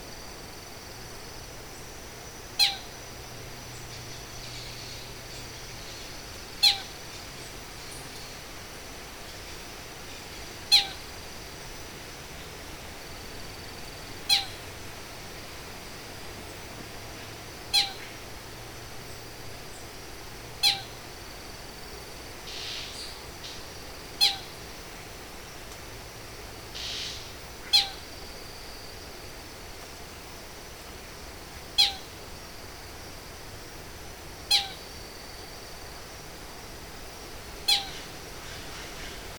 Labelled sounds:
Kinglet Manakin (Machaeropterus regulus)
- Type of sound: call